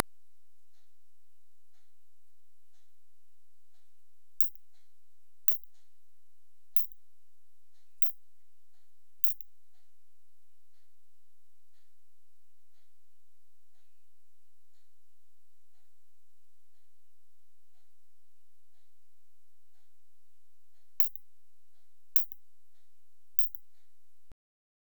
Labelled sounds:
Limnos Bush-cricket (Isophya lemnotica)
- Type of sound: calling song
- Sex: male
- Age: adult
- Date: 2015-05-26 00:40
- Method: studio recording